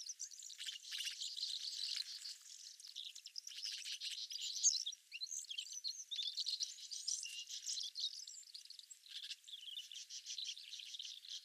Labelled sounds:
Brewer's Sparrow (Spizella breweri)
- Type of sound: song